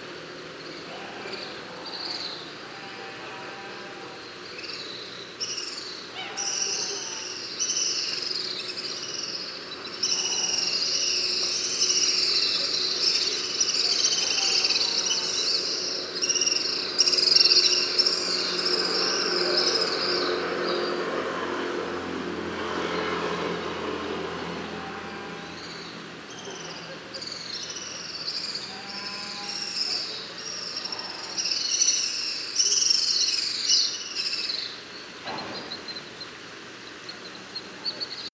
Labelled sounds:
House Swift (Apus nipalensis)
- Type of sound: call